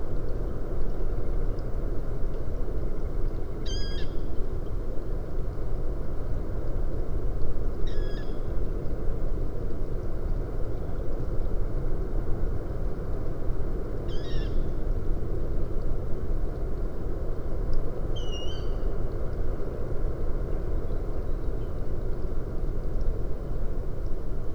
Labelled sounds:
Water Rail (Rallus aquaticus)
- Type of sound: call